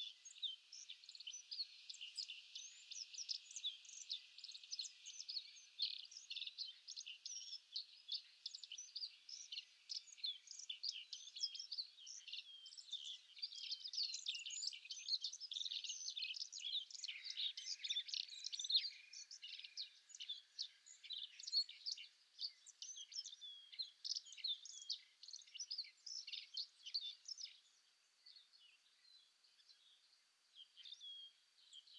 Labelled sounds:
Black-faced Bunting (Emberiza spodocephala)
- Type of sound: subsong